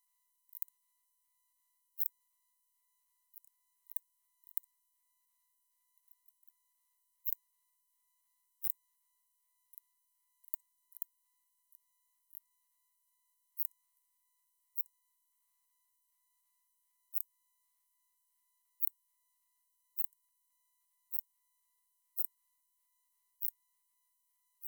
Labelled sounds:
Mediterranean Katydid (Phaneroptera nana)